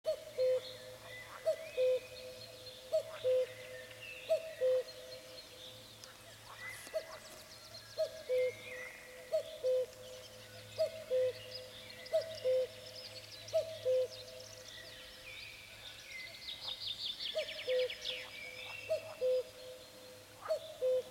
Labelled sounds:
Common Cuckoo (Cuculus canorus)
- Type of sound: song
- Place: Saarde Parish, Pärnu County, Estonia
- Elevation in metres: 60
- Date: 2014-05-21 18:30